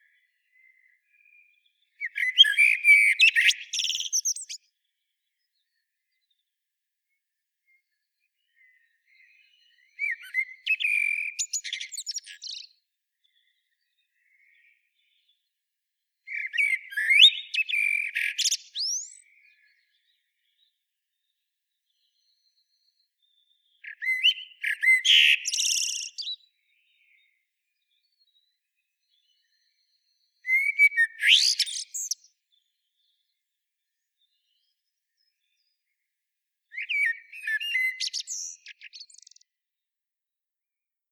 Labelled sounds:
Common Blackbird (Turdus merula)
- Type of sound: song